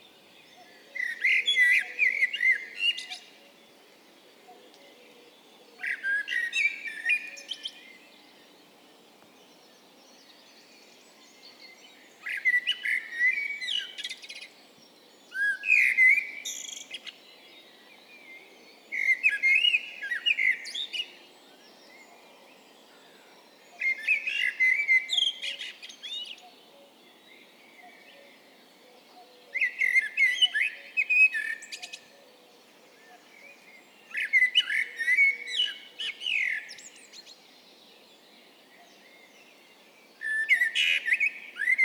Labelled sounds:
Common Blackbird (Turdus merula)
- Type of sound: song
- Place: Billericay, Essex, England, United Kingdom
- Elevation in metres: 50
- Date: 2015-05-23 05:00